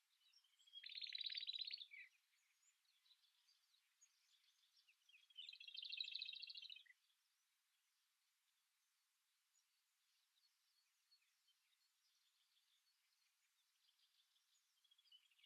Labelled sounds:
Rufous-tailed Robin (Larvivora sibilans)
- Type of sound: song